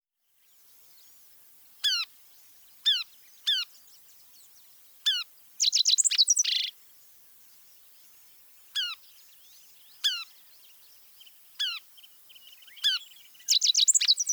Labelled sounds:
Rufous-crowned Sparrow (Aimophila ruficeps)
- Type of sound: song
- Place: Proctor Valley Rd, San Diego County, California, United States
- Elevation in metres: 170
- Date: 2023-05-23 05:46
- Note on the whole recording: singing about at sunrise